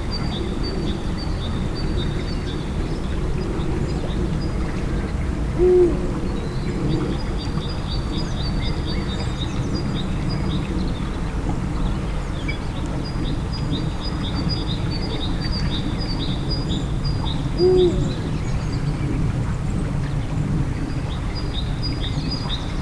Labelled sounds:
Eurasian Eagle-Owl (Bubo bubo)
- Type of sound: song